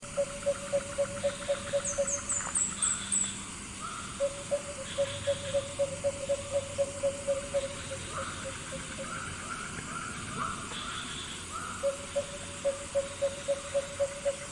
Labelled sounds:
Red-crowned Barbet (Psilopogon rafflesii)
- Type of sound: call
- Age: adult
- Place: Panti Bird Sanctuary, Johor, Malaysia
- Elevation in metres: 10
- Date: 2022-04-29 17:00